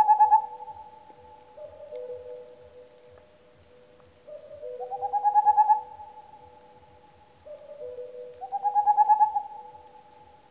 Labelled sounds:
Boreal Owl (Aegolius funereus)
- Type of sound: song